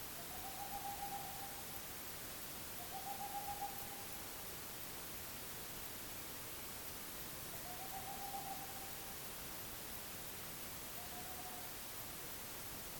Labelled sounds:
Boreal Owl (Aegolius funereus)